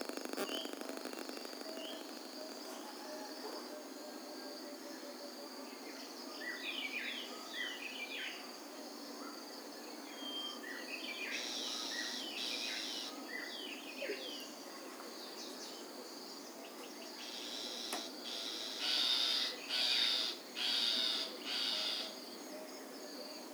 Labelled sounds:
Northern Fiscal (Lanius humeralis)